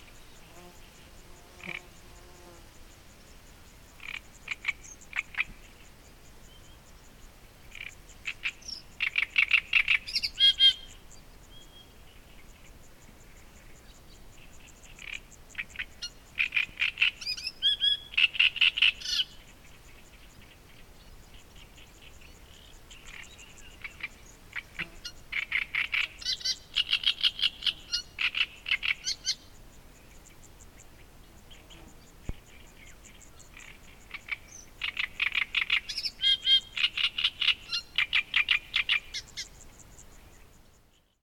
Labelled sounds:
Great Reed Warbler (Acrocephalus arundinaceus)
- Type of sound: song